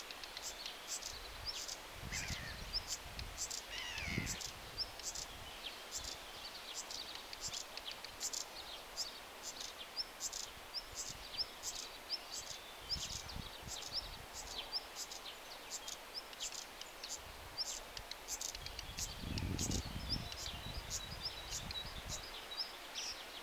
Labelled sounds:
Black Redstart (Phoenicurus ochruros)
- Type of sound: alarm call